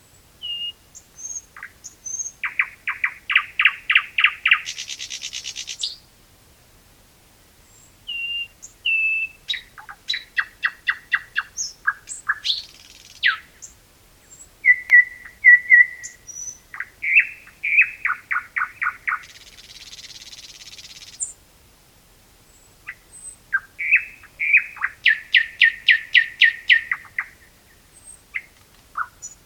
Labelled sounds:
Thrush Nightingale (Luscinia luscinia)
- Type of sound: song